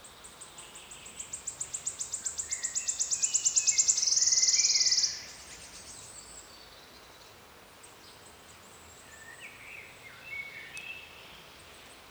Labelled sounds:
Wood Warbler (Phylloscopus sibilatrix)
- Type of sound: song